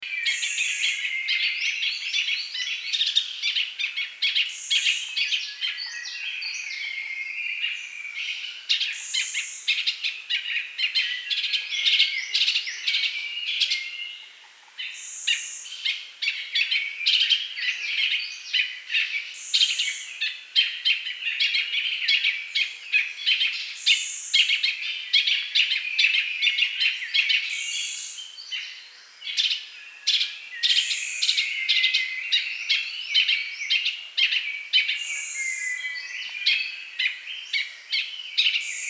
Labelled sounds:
Yellow-streaked Greenbul (Phyllastrephus flavostriatus)
- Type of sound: call
- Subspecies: uzungwensis
- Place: Uswun Unga Scarp Fores Nat Forest Reserve, above Uluti, Udzungwa Mts., Tanzania
- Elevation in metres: 1600
- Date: 2017-10-03 18:17